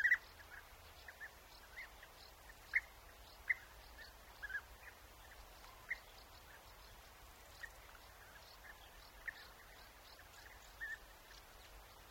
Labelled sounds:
European Bee-eater (Merops apiaster)